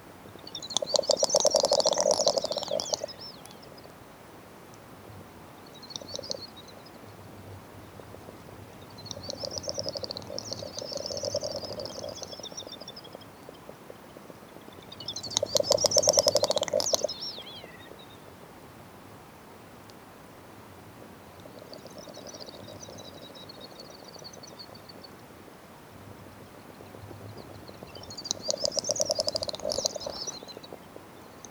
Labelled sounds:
Great Snipe (Gallinago media)
- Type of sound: song